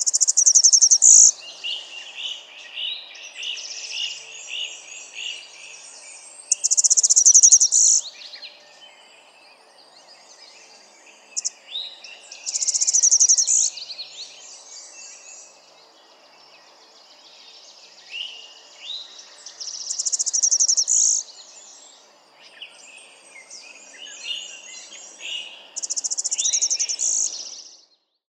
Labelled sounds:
Blue-winged Warbler (Vermivora cyanoptera)
- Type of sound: song